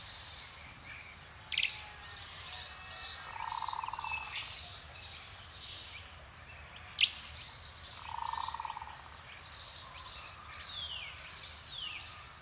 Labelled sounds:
Rufous Songlark (Cincloramphus mathewsi)
- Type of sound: song